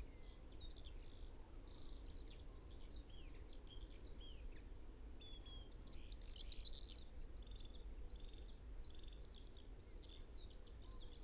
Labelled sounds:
Corn Bunting (Emberiza calandra)
- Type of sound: song